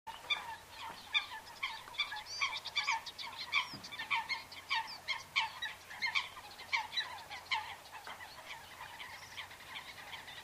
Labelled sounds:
Eurasian Coot (Fulica atra)
- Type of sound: call
- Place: dehesa de abajo, puebla del río, sevilla, andalucía, Spain
- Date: 2015-05-17